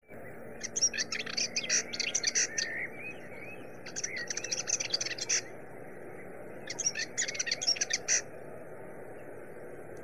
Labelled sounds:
Eastern Subalpine Warbler (Curruca cantillans)
- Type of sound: song
- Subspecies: albistriata
- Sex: male
- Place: Kavaki, Lesbos, Greece
- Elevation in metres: 10
- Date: 2013-05-01 09:00
- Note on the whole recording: same bird as XC133132. Sclerophyllic Shrubland. After playback of its own song